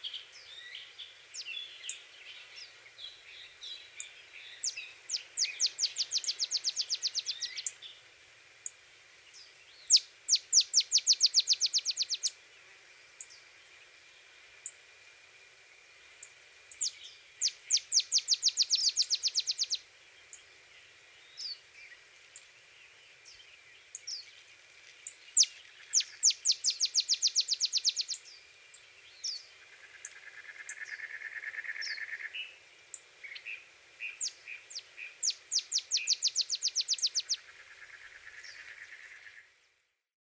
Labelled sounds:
Olive Sparrow (Arremonops rufivirgatus)